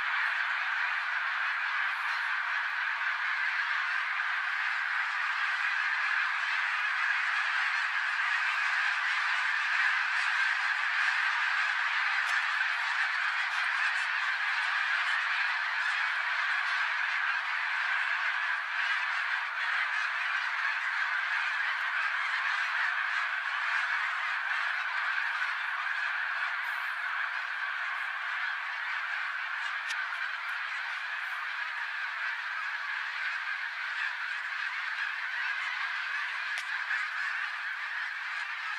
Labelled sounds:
Snow Goose (Anser caerulescens)